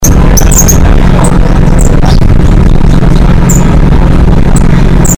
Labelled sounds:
Buffy Hummingbird (Leucippus fallax)
- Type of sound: song
- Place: Cabo de la Vela (Guajira), Colombia
- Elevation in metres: 0
- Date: 2005-07-25